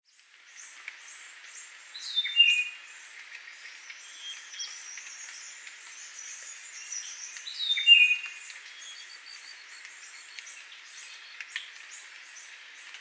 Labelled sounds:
Grey-breasted Wood Wren (Henicorhina leucophrys)
- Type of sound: song
- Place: Reserva Las Tangaras, Mindo, Pichincha, Ecuador
- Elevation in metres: 1400
- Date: 2013-12-09 05:52
- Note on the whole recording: Habitat: secondary and primary forest